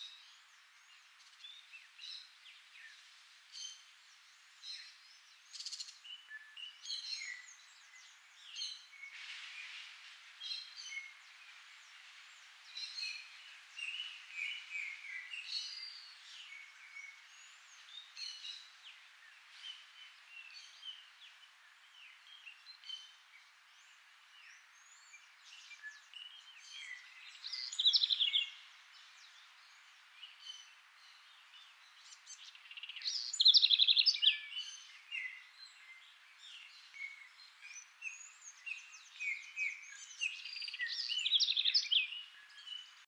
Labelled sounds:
House Wren (Troglodytes aedon)
- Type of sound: song